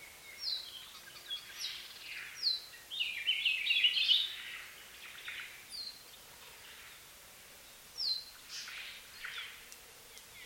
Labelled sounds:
Hawaii Akepa (Loxops coccineus)